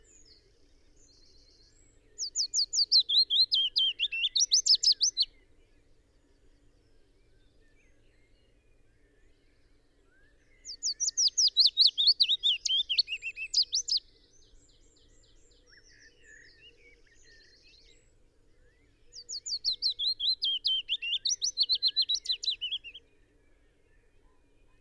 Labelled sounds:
Willow Warbler (Phylloscopus trochilus)
- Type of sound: song
- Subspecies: trochilus
- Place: Ryedale District, (near Helperthorpe), North Yorkshire, England, United Kingdom
- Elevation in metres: 80
- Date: 2019-05-18 05:19